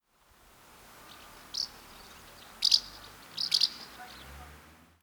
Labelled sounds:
Common House Martin (Delichon urbicum)
- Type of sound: flight call
- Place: Bukowina Tatrzańska Wierch Spiski (near Bukowina Tatrzańska), Powiat tatrzański, małopolskie, Poland
- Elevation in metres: 850
- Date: 2019-08-11 10:07
- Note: Mountain rural area, high pass filter 1400 Hz 6 dB, ZOOM H1